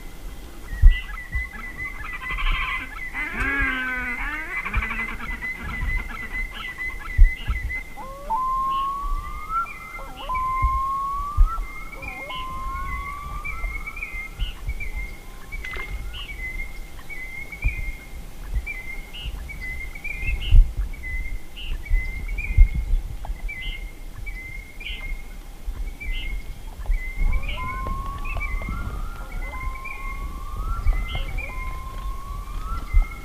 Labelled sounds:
Common Greenshank (Tringa nebularia)